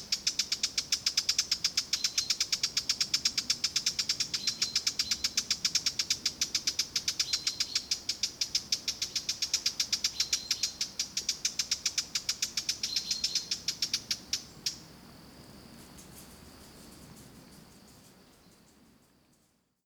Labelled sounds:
Eurasian Blackcap (Sylvia atricapilla)
- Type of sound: alarm call